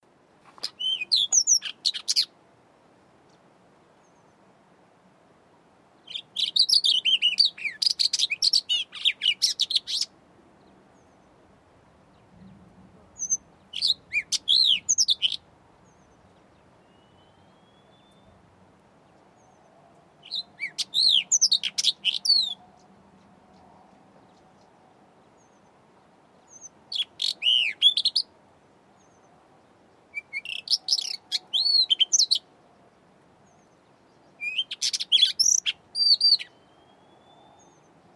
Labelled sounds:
Sabota Lark (Calendulauda sabota)
- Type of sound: song
- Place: Aberdeen Plain, Western District, Eastern Cape, South Africa
- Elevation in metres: 460
- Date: 2018-11-04 10:00
- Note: Bird seen calling nearby from the top of an Acacia Karoo tree surrounded by open Karoo plains in spring